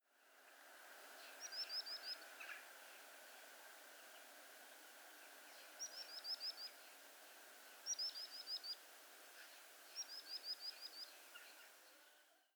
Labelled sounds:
Common Sandpiper (Actitis hypoleucos)
- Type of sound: flight call
- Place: Tychy Hetmańska (near Tychy), Tychy, śląskie, Poland
- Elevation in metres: 260
- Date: 2020-08-02 07:18
- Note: Urban area, high pass filter 3000 Hz 6 dB, ZOOM H1n